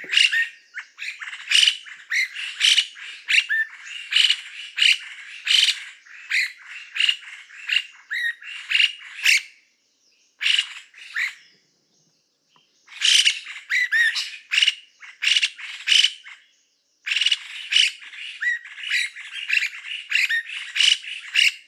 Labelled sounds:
Greater Necklaced Laughingthrush (Pterorhinus pectoralis)
- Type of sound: call